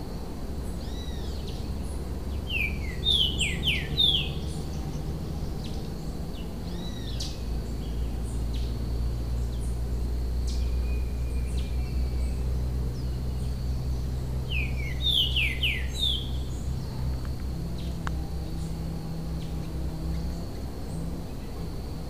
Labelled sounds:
Green-winged Saltator (Saltator similis)
- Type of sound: song